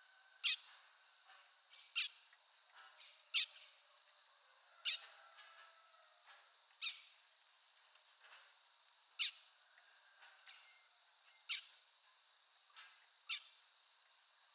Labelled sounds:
White-throated Towhee (Melozone albicollis)